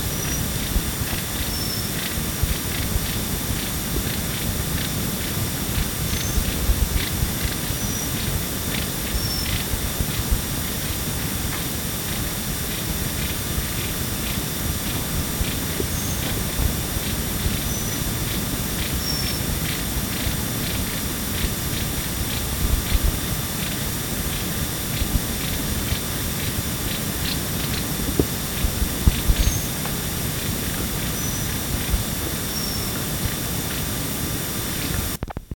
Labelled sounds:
Sumatran Wren-Babbler (Napothera albostriata)
- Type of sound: call